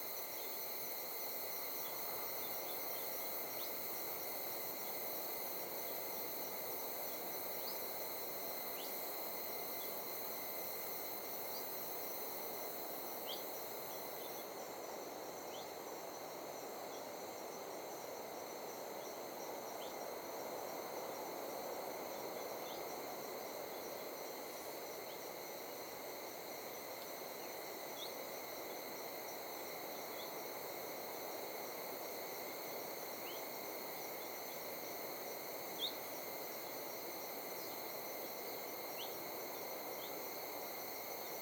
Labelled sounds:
Melanesian Whistler (Pachycephala chlorura)
- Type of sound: call